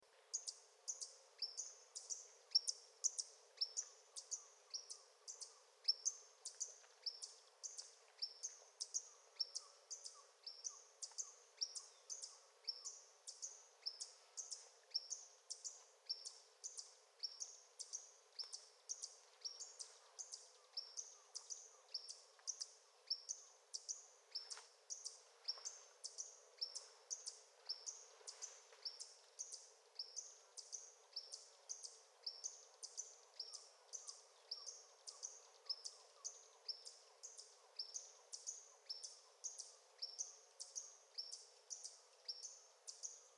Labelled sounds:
Mexican Violetear (Colibri thalassinus)
- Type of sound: song
- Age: adult
- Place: Cañada de León, Santa Catarina Ixtepeji, Oaxaca, Mexico
- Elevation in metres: 2900
- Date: 2021-12-20 11:00